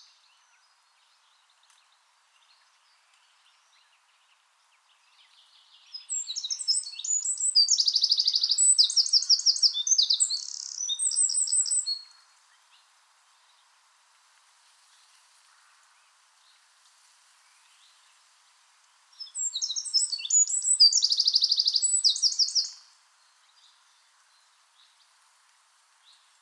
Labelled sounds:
Eurasian Wren (Troglodytes troglodytes)
- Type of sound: song